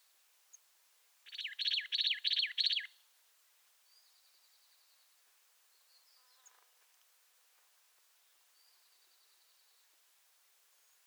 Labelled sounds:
Juniper Titmouse (Baeolophus ridgwayi)